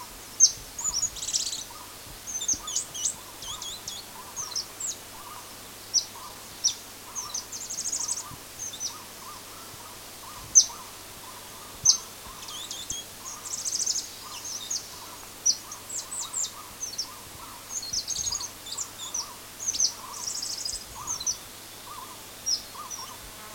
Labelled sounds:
Yellow-bellied Fantail (Chelidorhynx hypoxanthus)
- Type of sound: call, subsong
- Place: Doi Inthanon National Park, Summit, Thailand
- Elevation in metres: 2500
- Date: 1986-01-24 10:25
- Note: one a few m above ground at forest edge